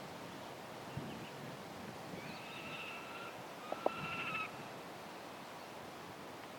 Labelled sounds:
Peregrine Falcon (Falco peregrinus)
- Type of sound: call
- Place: Kelimutu, Kabupaten Ende, Nusa Tenggara Timur, Indonesia
- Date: 1998-08-26